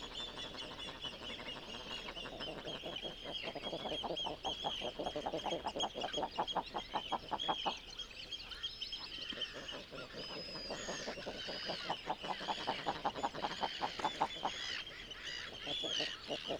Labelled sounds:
Common Eider (Somateria mollissima)
- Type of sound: call